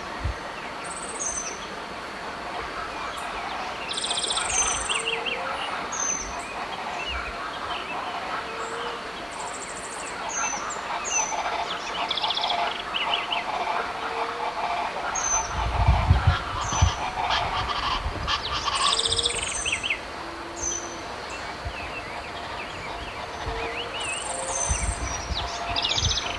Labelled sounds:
Colombian Chachalaca (Ortalis columbiana)
- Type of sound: song